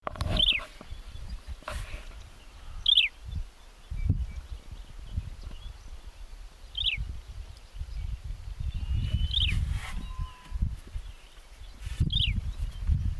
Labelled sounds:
Eastern Clapper Lark (Mirafra fasciolata)
- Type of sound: call
- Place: Vlakfontein grassland on Jroad, Jagersfontein, Free State, South Africa
- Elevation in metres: 1300
- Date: 2019-02-09 07:00